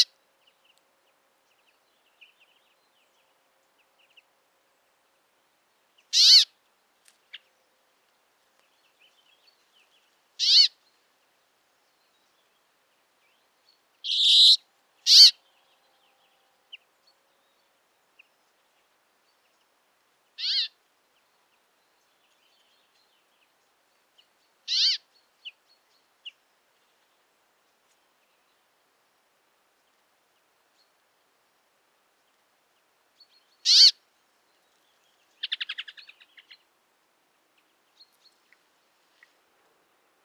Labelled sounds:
Brambling (Fringilla montifringilla)